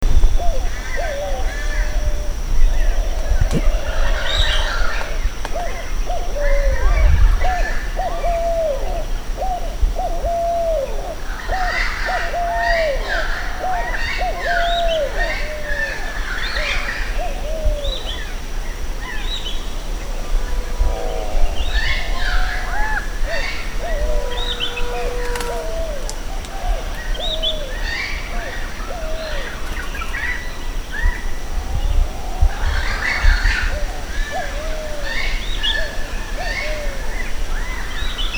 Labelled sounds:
Plain Pigeon (Patagioenas inornata)
- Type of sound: song
- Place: Finca La Belen, Camaguey, Cuba
- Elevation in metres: 120
- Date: 2014-12-01 07:00
- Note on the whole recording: Open woodland